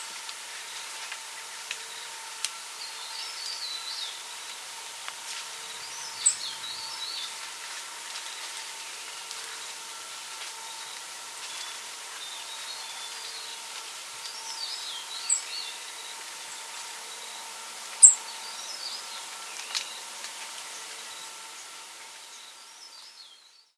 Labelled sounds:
Siberian Thrush (Geokichla sibirica)
- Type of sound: call